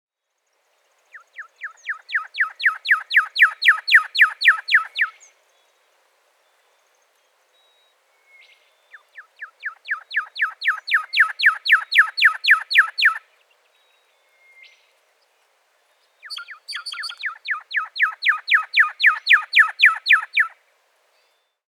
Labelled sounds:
Gilbert's Whistler (Pachycephala inornata)
- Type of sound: song
- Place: Nombinnie Nature Reserve, New South Wales, Australia
- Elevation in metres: 160
- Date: 2021-10-08 08:30